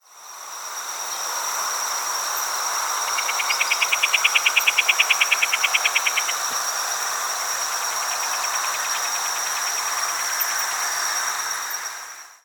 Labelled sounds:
South American Snipe (Gallinago paraguaiae)
- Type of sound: song
- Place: Savane du Carrefour du Galion, Montsinery-Tonnegrande, French Guiana
- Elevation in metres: 10
- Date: 2020-02-26 19:00
- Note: Another bird vocalizing further